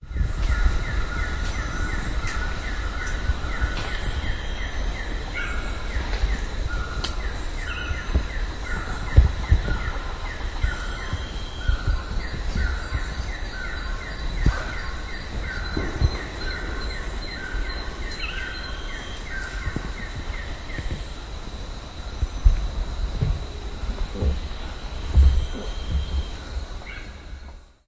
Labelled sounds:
Hainan Partridge (Arborophila ardens)
- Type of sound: song
- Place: Jianfengling, Hainan, China
- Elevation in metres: 1000
- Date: 2014-01-03 17:00
- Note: Distant duetting call heard before sunset